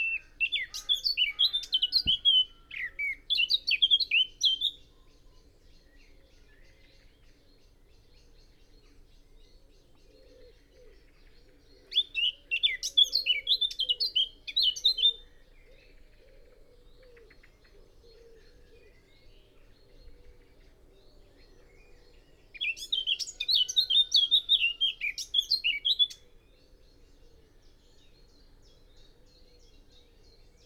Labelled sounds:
Eurasian Blackcap (Sylvia atricapilla)
- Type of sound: song